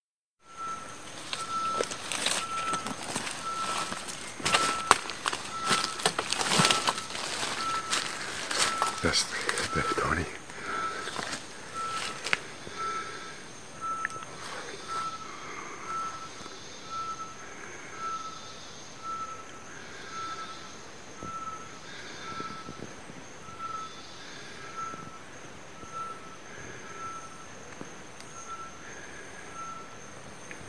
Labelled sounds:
Tawny-faced Quail (Rhynchortyx cinctus)
- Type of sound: call
- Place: Calle Maipo Trail, Cerro Azul, Panama
- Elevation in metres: 800
- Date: 2016-10-21 07:00